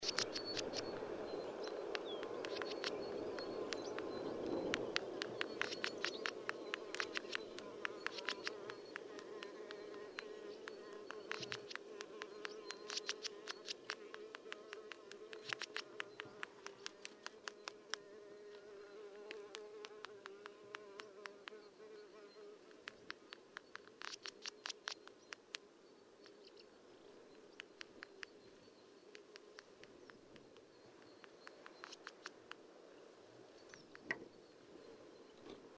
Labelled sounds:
Wing-snapping Cisticola (Cisticola ayresii)
- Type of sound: display flight
- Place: Dullstroom area, Mpumalanga, South Africa
- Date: 2013-02-15 08:00